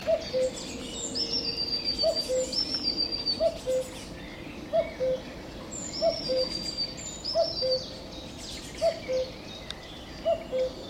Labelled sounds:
Common Cuckoo (Cuculus canorus)
- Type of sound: song
- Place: Frankfurt am Main, Darmstadt, Hessen, Germany
- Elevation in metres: 100
- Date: 2015-05-02 08:30
- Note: high pass filter 6dB 1000Hz